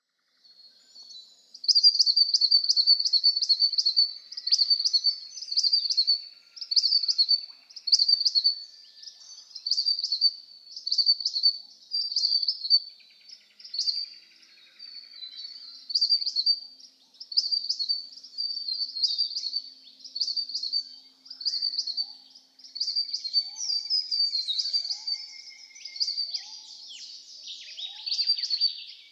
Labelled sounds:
Eastern Spinebill (Acanthorhynchus tenuirostris)
- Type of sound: song
- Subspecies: tenuirostris
- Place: Benarkin State Forest, Queensland, Australia
- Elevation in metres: 360
- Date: 2018-09-12 08:30